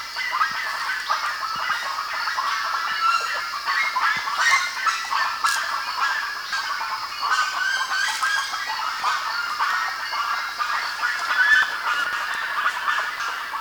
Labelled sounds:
Cauca Guan (Penelope perspicax)